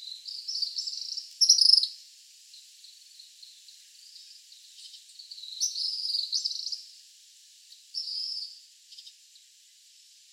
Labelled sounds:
Tropical Kingbird (Tyrannus melancholicus)
- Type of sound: vesper calling